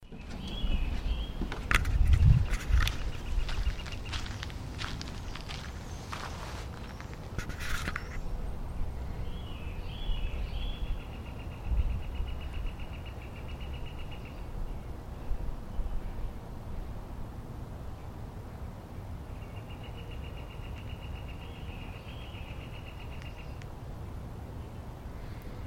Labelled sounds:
Carolina Wren (Thryothorus ludovicianus)
- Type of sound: song
- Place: Châteauguay, Canada
- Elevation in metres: 30
- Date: 2015-05-18 10:00
- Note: Quite far, with a Northern Flicker. I don't think it's a Northern Cardinal. May be a Carolina Wren? The track 8 in Dendroica website is quite similar. Thanks!